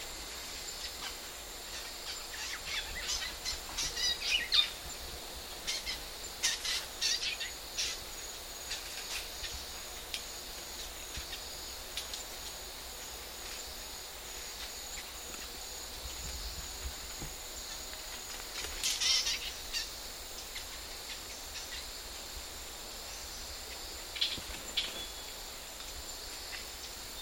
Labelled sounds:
Mindanao Pygmy Babbler (Dasycrotapha plateni)
- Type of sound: call
- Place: PICOP, Bislig, Mindanao, Philippines
- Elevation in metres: 160
- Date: 2015-01-25 10:30